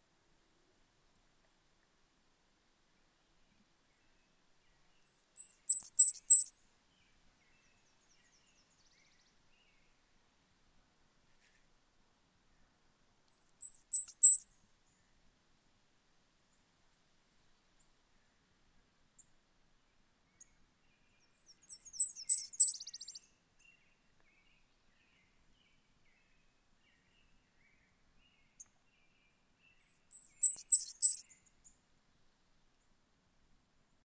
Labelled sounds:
Cape May Warbler (Setophaga tigrina)
- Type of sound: song